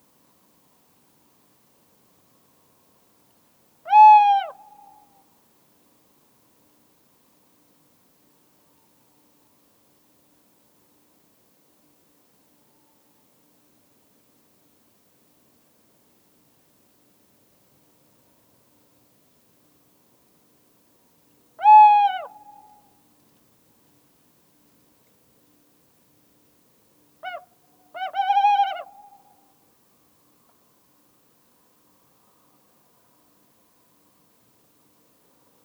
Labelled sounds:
Tawny Owl (Strix aluco)
- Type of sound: song